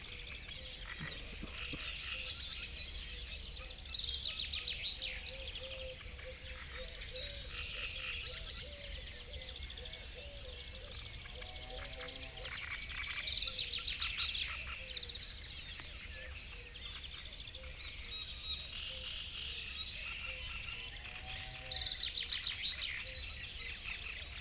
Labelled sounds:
Marsh Frog (Pelophylax ridibundus)
- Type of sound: advertisement call